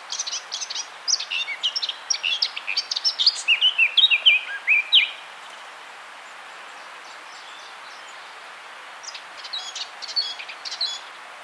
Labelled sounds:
Eurasian Blackcap (Sylvia atricapilla)
- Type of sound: song